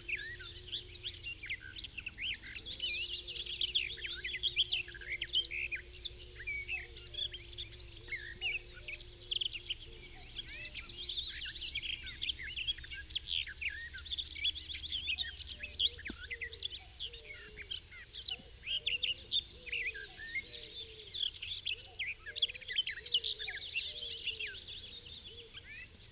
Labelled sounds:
Garden Warbler (Sylvia borin)
- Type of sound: song